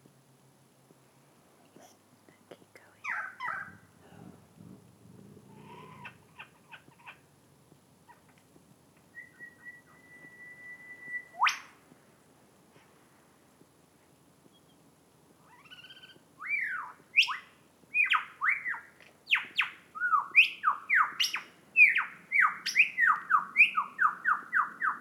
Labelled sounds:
Superb Lyrebird (Menura novaehollandiae)
- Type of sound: song